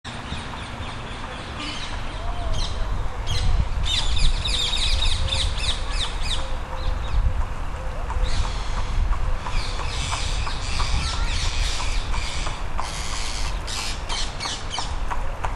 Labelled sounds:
Rose-ringed Parakeet (Psittacula krameri)
- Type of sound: call
- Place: parque de maría luisa, sevilla, andalucía, Spain
- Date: 2015-01-08
- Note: In this park leave a great feral population of this specie. An urban park with great hornamental trees and monuments. En este parque vive una gran población asilvestrada de esta especie. Un parque urbano con enormes árboles hornamentales y monumentos